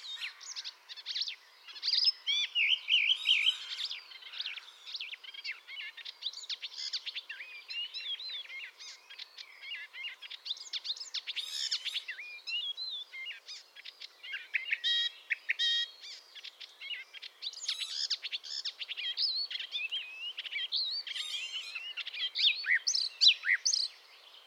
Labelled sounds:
Song Thrush (Turdus philomelos)